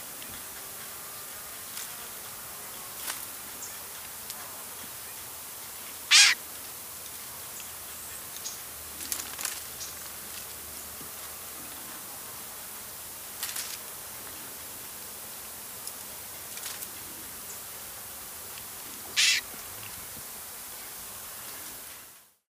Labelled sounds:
Black-capped Gnatcatcher (Polioptila nigriceps)
- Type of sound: call